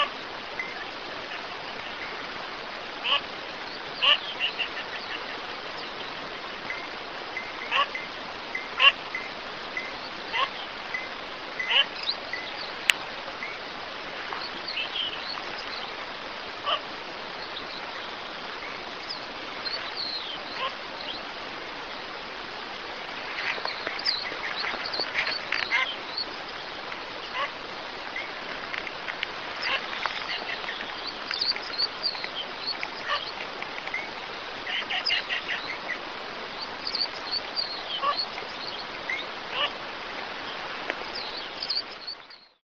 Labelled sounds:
Andean Teal (Anas andium)